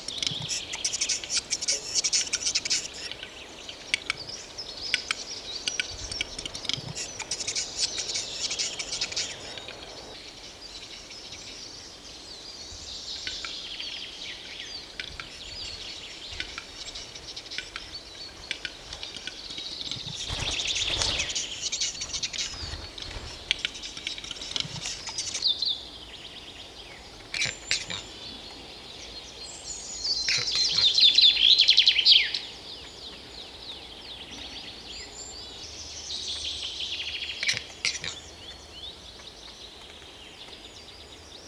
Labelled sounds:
Western Capercaillie (Tetrao urogallus)